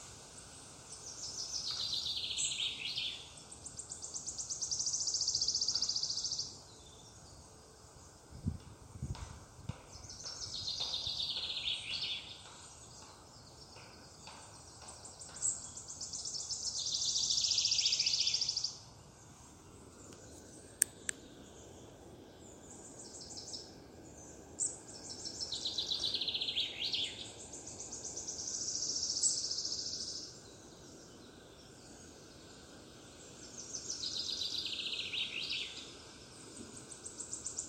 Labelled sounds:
Wood Warbler (Phylloscopus sibilatrix)
- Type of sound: song